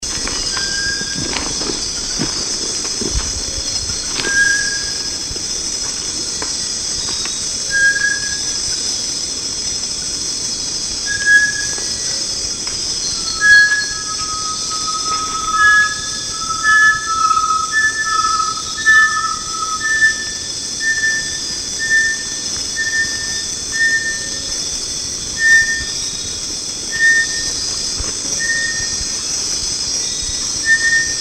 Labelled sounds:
Bartlett's Tinamou (Crypturellus bartletti)
- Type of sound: song
- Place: Sucumbíos: 'La Selva Jungle Lodge', n bank Río Napo, Ecuador
- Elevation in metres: 230
- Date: 1992-01-22 18:50